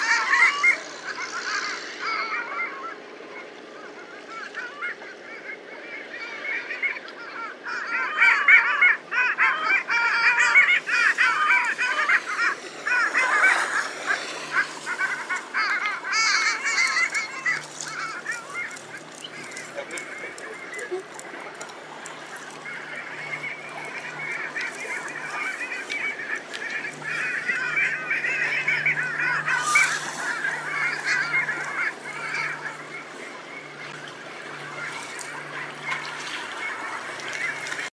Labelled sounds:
Long-tailed Duck (Clangula hyemalis)